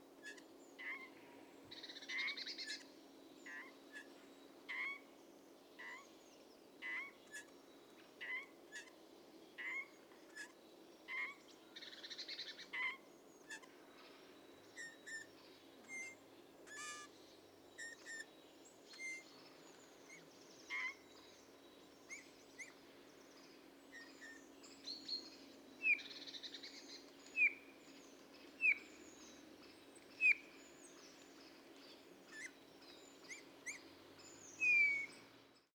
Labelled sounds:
Eurasian Bullfinch (Pyrrhula pyrrhula)